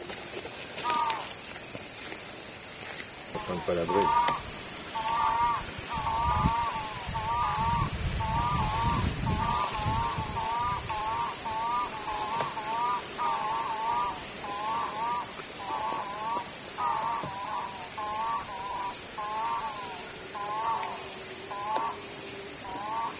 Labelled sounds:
Broad-billed Motmot (Electron platyrhynchum)